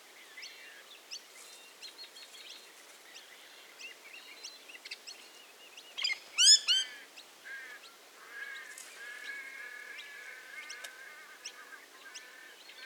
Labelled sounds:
Yellow-throated Miner (Manorina flavigula)
- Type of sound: call